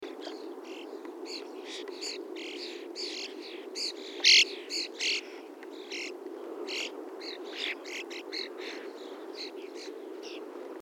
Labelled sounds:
Common Starling (Sturnus vulgaris)
- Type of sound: call
- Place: Dune reserve near Castricum, Noord-Holland, Netherlands
- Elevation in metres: 0
- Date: 2009-06-05 08:10
- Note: Bird seen, probably feasting on the superabundant beetle Phyllopertha horticola